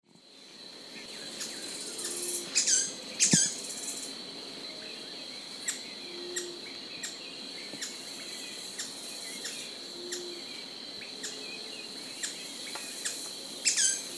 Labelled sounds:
Slaty-capped Flycatcher (Leptopogon superciliaris)
- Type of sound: call, song
- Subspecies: superciliaris
- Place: El Progreso, Zumba, Zamora Chinchipe, Ecuador
- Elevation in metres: 1500
- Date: 2016-10-08 08:00